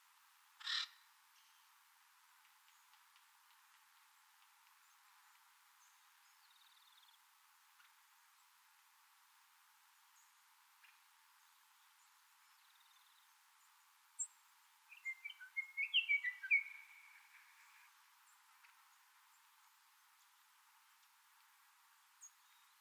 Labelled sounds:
Scott's Oriole (Icterus parisorum)